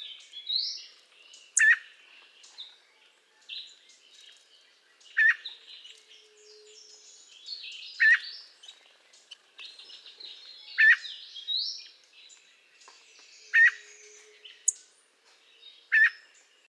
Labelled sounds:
White-throated Thrush (Turdus assimilis)
- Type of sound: call